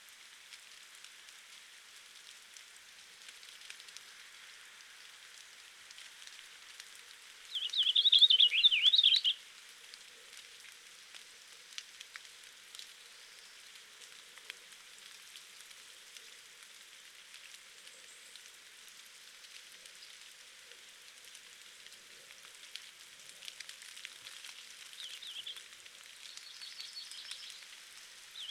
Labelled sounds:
Purple Finch (Haemorhous purpureus)
- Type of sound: song